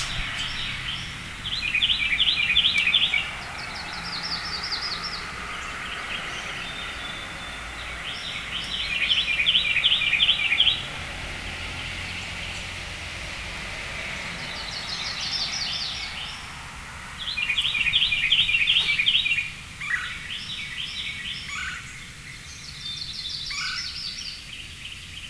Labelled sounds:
Myrtle Warbler (Setophaga coronata)
- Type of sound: song
- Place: Heiskell, Anderson County, Tennessee, United States
- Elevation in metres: 280
- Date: 2019-04-29 13:00